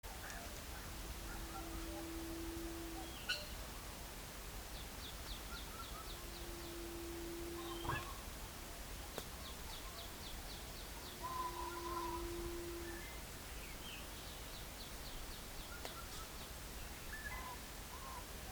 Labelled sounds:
Yellow-legged Buttonquail (Turnix tanki)
- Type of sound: song
- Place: Khasanskiy rayon, Primorskiy kray, Russian Federation
- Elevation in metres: 130
- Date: 2015-05-27 06:00